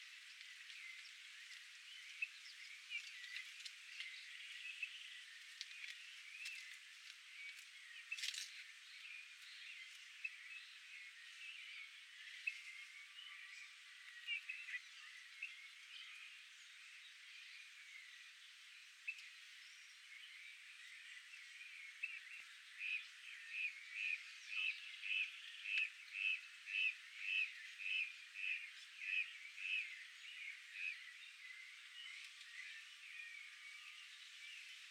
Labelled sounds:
Brown-crested Flycatcher (Myiarchus tyrannulus)
- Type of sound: call, song
- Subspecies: tyrannulus
- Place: Cereté, Córdoba, Colombia
- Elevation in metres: 10
- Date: 2016-05-09 17:00